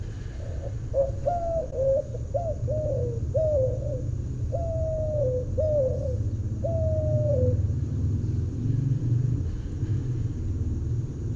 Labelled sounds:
White-winged Dove (Zenaida asiatica)
- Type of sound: song
- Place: Oaxaca, Oaxaca, Oaxaca, Mexico
- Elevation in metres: 1600
- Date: 2015-06-28 06:00
- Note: motorbike in the background. Recorded by night. Wildtronics